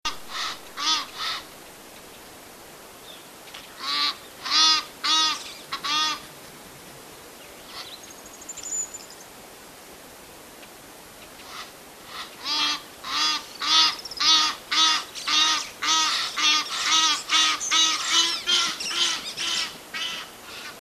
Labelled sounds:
Egyptian Goose (Alopochen aegyptiaca)
- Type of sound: Call
- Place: American Campsite, Langano, Ethiopia
- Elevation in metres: 1666
- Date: 2010-02-27